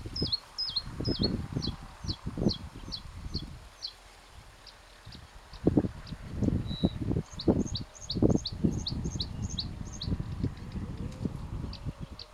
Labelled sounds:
Bluethroat (Luscinia svecica)